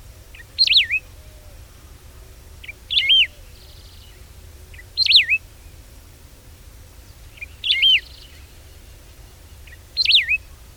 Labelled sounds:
Wedge-tailed Grass Finch (Emberizoides herbicola)
- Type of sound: song